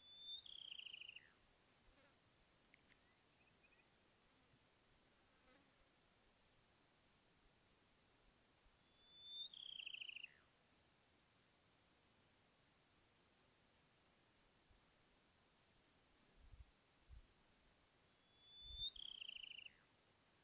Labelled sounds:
African Rock Pipit (Anthus crenatus)
- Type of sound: song